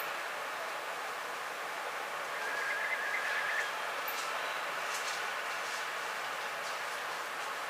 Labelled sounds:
Western Barn Owl (Tyto alba)
- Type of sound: flight call, nocturnal flight call
- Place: Montpellier, Hérault, Occitanie, France
- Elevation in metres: 40
- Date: 2024-03-19 19:56